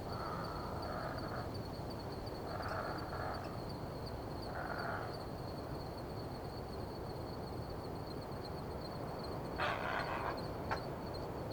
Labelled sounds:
Australian White Ibis (Threskiornis molucca)
- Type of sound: call